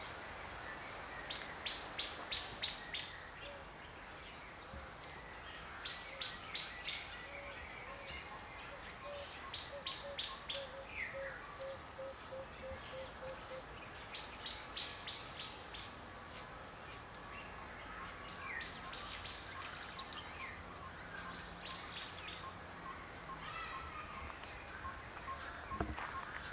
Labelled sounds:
Grey-backed Camaroptera (Camaroptera brevicaudata)
- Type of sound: song